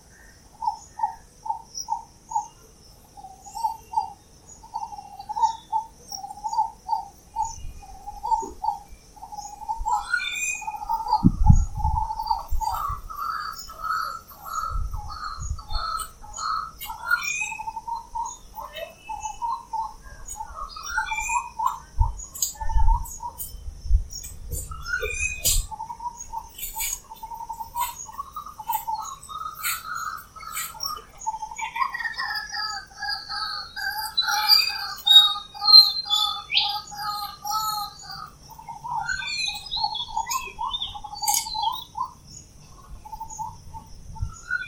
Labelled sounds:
White-breasted Waterhen (Amaurornis phoenicurus)
- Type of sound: duet